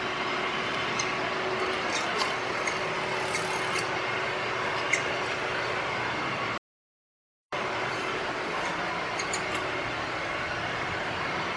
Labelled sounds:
Ruby-throated Hummingbird (Archilochus colubris)
- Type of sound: alarm call, flight call
- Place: 250 km SSE of San Pedro Island, Texas, Mexico
- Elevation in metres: 0
- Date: 2023-10-10 10:00
- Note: Thanks to Nathan Pieplow at xeno-canto and birdforum for ID Recorded with my Canon G7X camera and converted to MP£. Noise reduction and high pass filter applied with Audacity I had a hummingbird landing outside my window and I went out to have a look. The bird looked exhausted and I took it in my hand and I brought it inside. I mixed sugar and water in a Nutella lid to see if it wanted to eat. But the bird looked like it wanted to get out flying to the window. So I brought my breakfast outside and it was not interested. I tried to get it to eat but no interest. The bird took of flying towards Texas, 250 km away and I really hope the bird reach the safety ashore. The bird, I checked my Birds of the West Indies and if it is a female most of them look the same. But I discovered something looking like orange in the plumage and I was thinking molting male. Then I can only find one bird that fits my pictures if I imagine the bird in breeding plumage, the Bee Hummingbird. It was a very small hummingbird. Any thoughts about my ID? The sound recording, we hear sound and wing flaps when the bird is inside leaving my sugar water. I take out the sugar water and when I get back in to get the bird it make some sounds, heard after the silence in the recording